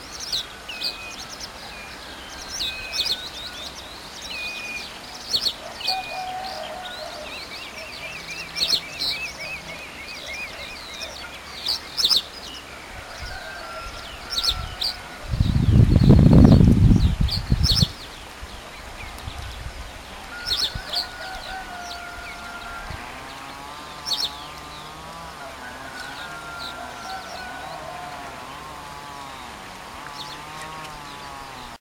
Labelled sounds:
Common Reed Bunting (Emberiza schoeniclus)
- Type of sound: song